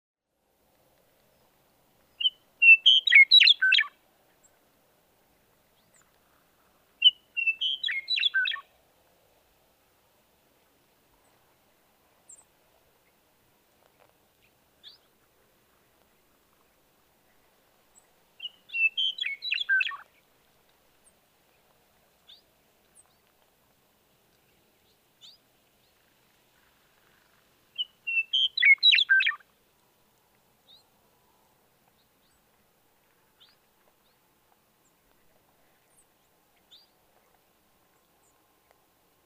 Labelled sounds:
Western Meadowlark (Sturnella neglecta)
- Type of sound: song
- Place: Dell City and surrounding agriculture area, Hudspeth County, Texas, United States
- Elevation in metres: 1100
- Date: 2017-12-22 08:55